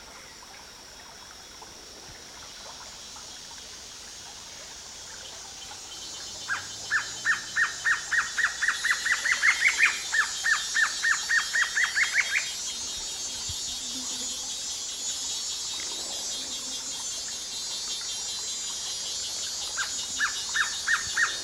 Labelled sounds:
Black-crested Antshrike (Sakesphorus canadensis)
- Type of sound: song